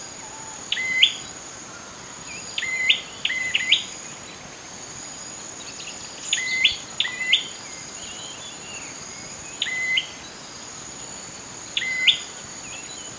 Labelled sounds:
Ashy Tailorbird (Orthotomus ruficeps)
- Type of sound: call
- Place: Peninsular Malaysia (near Kuala Selangor), Selangor, Malaysia
- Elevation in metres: 10
- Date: 1983-01-11 10:40
- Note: One bird at edge of mangroves along Selangor River